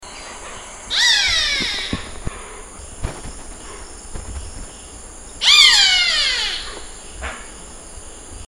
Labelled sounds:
Slender-billed Kite (Helicolestes hamatus)
- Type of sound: song
- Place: Carauari, State of Amazonas, Brazil
- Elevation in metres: 100
- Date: 2014-11-28 10:30